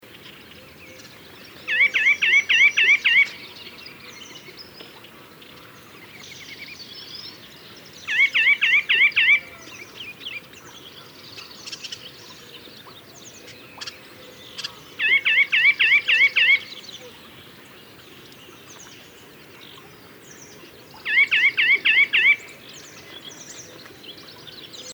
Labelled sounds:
White-breasted Nuthatch (Sitta carolinensis)
- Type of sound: song
- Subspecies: aculeata
- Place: Deer Creek Hills, Sacramento County, California, United States
- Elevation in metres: 60
- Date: 2020-04-08 07:47
- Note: This is the most common song type of this subspecies (and quite unlike the song types of the eastern or interior subspecies-S. c. carolinensis, nelsoni, or tenuissima), often rendered as "tooey-tooey-tooey" and frequently mis-ID'd as OakTitmouse song